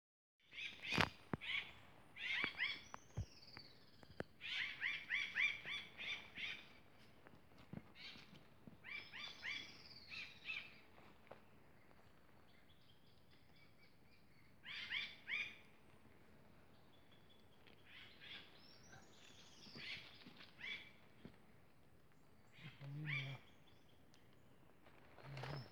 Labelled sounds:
Northern Mountain Cacique (Cacicus leucoramphus)
- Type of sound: call
- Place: RNA Fuertesi, near Cajamarca, Tolima, Colombia
- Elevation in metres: 3100
- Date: 2016-07-01 10:00